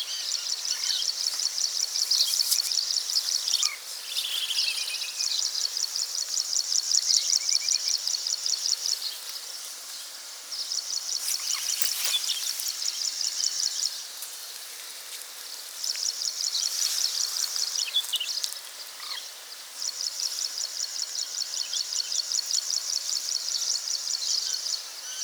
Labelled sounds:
Delicate Prinia (Prinia lepida)
- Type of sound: song
- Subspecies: akyildizi
- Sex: male
- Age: adult
- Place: Birecik, Şanlıurfa, Turkey
- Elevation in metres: 340
- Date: 2023-05-10 08:00